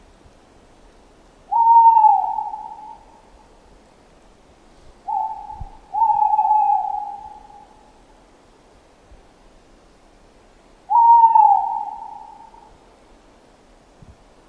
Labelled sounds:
Tawny Owl (Strix aluco)
- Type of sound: song
- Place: Tielt-Winge, Vlaams-Brabant, Vlaanderen, Belgium
- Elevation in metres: 50
- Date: 2021-01-16 21:00